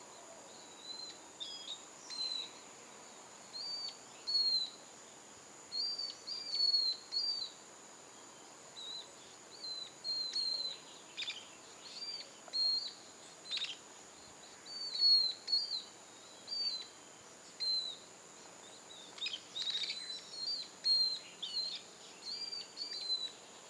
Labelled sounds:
Northern Beardless Tyrannulet (Camptostoma imberbe)